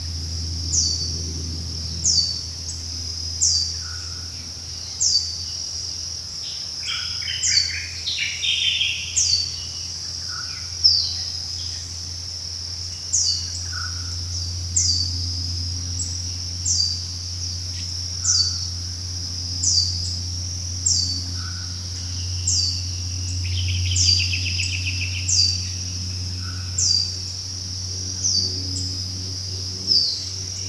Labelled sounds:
Scarlet Myzomela (Myzomela sanguinolenta)
- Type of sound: call
- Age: adult
- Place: Enoggera Dam, Brisbane City, Queensland, Australia
- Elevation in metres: 70
- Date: 2020-06-25 15:24